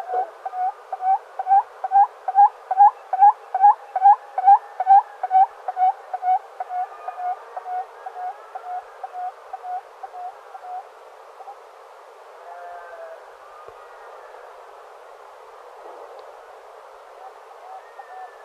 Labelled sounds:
Grey-breasted Seedsnipe (Thinocorus orbignyianus)